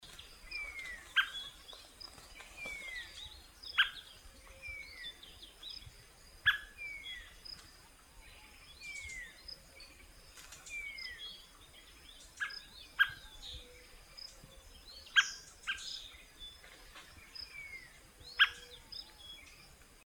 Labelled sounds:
White-tailed Cotinga (Xipholena lamellipennis)
- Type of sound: call
- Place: Carajás National Park - Parauapebas - Pará - Brasíl, Brazil
- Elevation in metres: 678
- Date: 2017-05-14 09:30